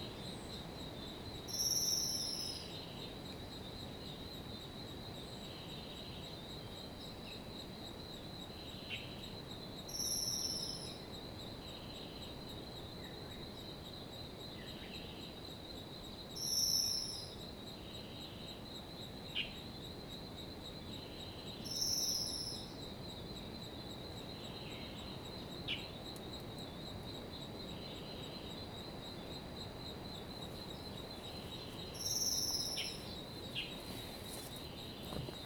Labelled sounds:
Melanesian Thicketbird (Cincloramphus whitneyi)
- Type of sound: song